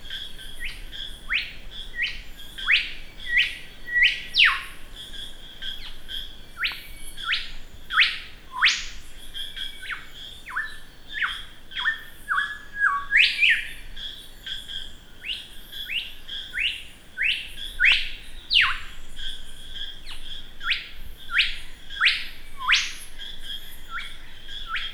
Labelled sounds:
Oriole Whistler (Pachycephala orioloides)
- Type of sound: song